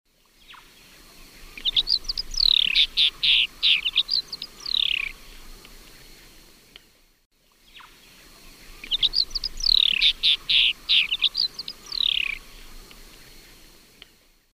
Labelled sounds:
Brown-chested Martin (Progne tapera)
- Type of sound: song and calls in flight
- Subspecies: tapera
- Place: Sucumbíos: 'La Selva Jungle Lodge', n bank Río Napo, Ecuador
- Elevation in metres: 220